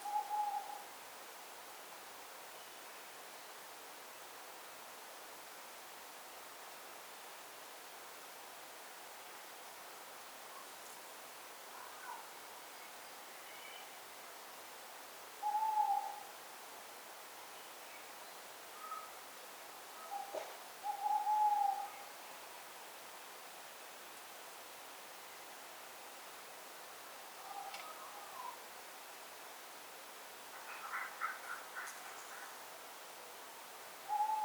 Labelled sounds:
Tawny Owl (Strix aluco)